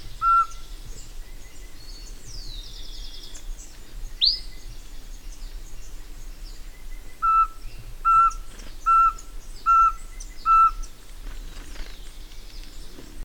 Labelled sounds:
Yungas Pygmy Owl (Glaucidium bolivianum)